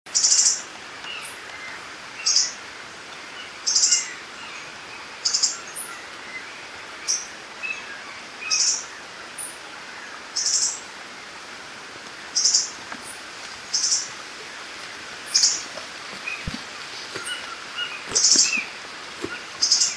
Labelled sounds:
Squamate Antbird (Myrmoderus squamosus)
- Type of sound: song
- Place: Florianópolis, Pousada sitio dos tucanos, Santa Catarina, Brazil
- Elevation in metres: 20
- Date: 2018-04-12 7:47